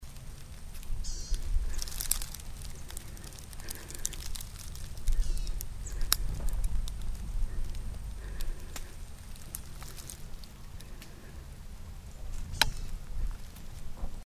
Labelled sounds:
Black-capped Gnatcatcher (Polioptila nigriceps)
- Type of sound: call
- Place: Patagonia Lake SP, Santa Cruz County, Arizona, United States
- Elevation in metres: 1200
- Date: 2016-12-28 13:30
- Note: This is the downslurred variant